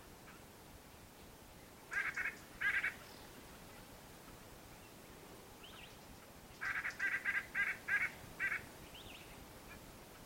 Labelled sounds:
Yellow-bellied Greenbul (Chlorocichla flaviventris)
- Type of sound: call